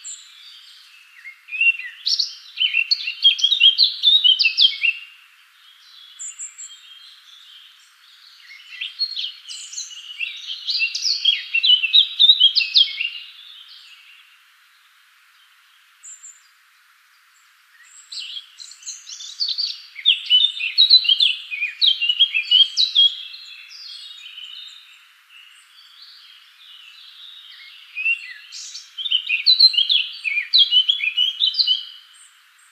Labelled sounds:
Eurasian Blackcap (Sylvia atricapilla)
- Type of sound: song